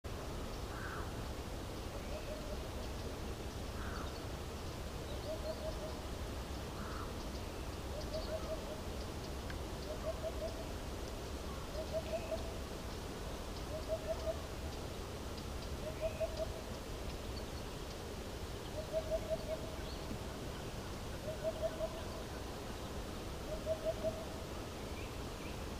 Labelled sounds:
Eurasian Hoopoe (Upupa epops)
- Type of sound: song
- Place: embalse del gergal, sevilla, andalucía, Spain
- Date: 2016-03-04